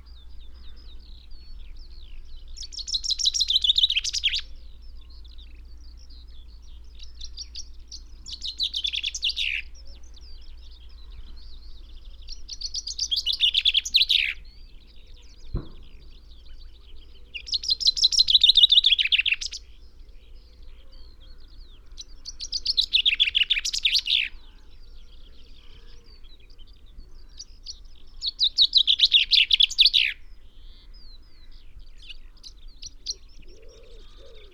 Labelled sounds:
Common Chaffinch (Fringilla coelebs)
- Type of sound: song